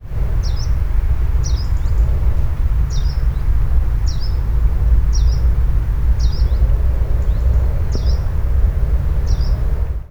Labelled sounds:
Hume's Leaf Warbler (Phylloscopus humei)
- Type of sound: call
- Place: Noordwijk, Noordwijk, Zuid-Holland, Netherlands
- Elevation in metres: 10
- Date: 2019-10-14 11:00